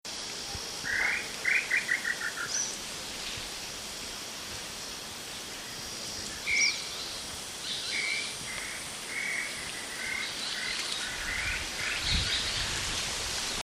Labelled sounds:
Tataupa Tinamou (Crypturellus tataupa)
- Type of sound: song
- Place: Aracruz, Espirito Santo, Brazil
- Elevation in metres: 60
- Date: 2013-02-04 09:30